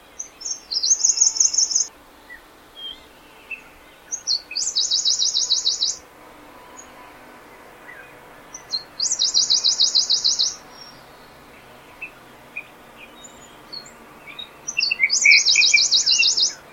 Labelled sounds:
Claudia's Leaf Warbler (Phylloscopus claudiae)
- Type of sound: song
- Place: Erlang, Sichuan, China
- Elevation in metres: 2400
- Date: 2015-06-08 10:00